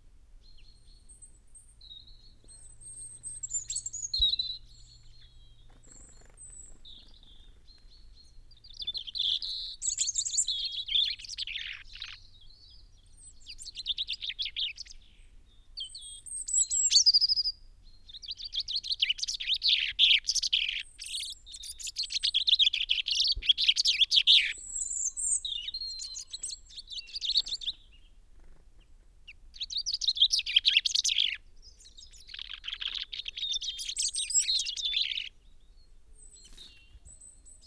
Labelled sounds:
European Robin (Erithacus rubecula)
- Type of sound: song